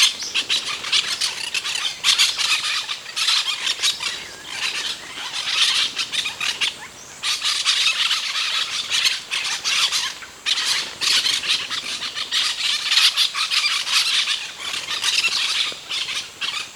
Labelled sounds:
Brown-throated Parakeet (Eupsittula pertinax)
- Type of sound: song